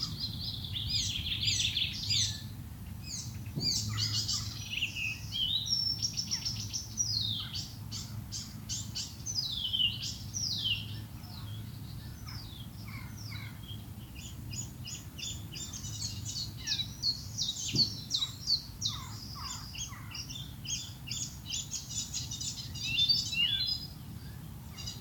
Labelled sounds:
Icterine Warbler (Hippolais icterina)
- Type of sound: song